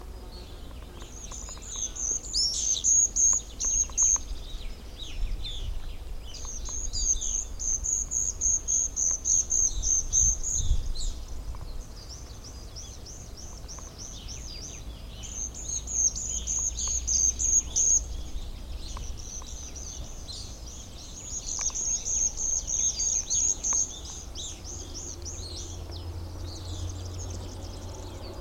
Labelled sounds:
Cyprus Wheatear (Oenanthe cypriaca)
- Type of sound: song
- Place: Artemis Trail, Mount Olympos, Limassol, Cyprus
- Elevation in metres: 1800
- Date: 2018-05-29 07:00